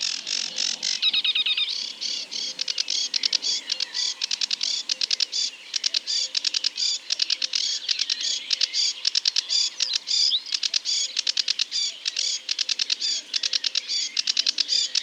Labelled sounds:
Sedge Warbler (Acrocephalus schoenobaenus)
- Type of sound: song